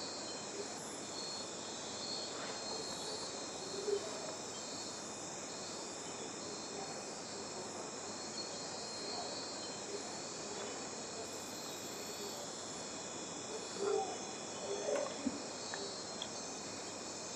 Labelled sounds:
Common Potoo (Nyctibius griseus)
- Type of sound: song